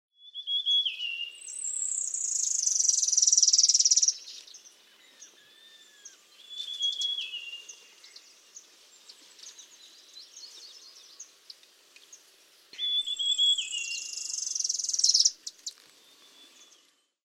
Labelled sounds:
Buff-barred Warbler (Phylloscopus pulcher)
- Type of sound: song
- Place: Upper Mandala road, Arrunachal Pradesh, India
- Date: 2018-04-05 09:00